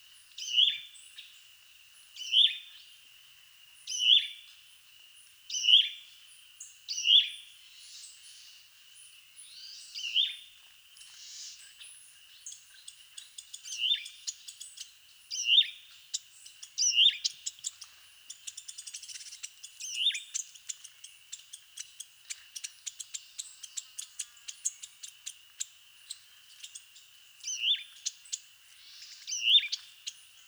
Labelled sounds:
Hutton's Vireo (Vireo huttoni)
- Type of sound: song
- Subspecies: mexicanus
- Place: San Pablo Etla, San Pablo Etla, Oaxaca, Mexico
- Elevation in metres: 2300
- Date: 2023-07-01 09:22